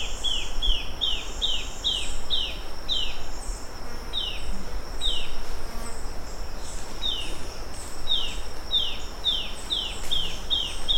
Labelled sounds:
Crescent-chested Puffbird (Malacoptila striata)
- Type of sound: song